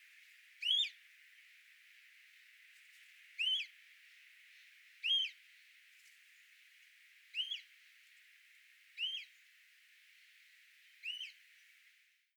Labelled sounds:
Chilean Elaenia (Elaenia chilensis)
- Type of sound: call